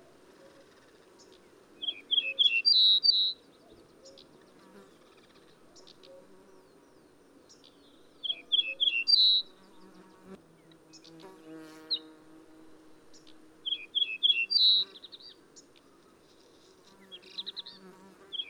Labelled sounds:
Ortolan Bunting (Emberiza hortulana)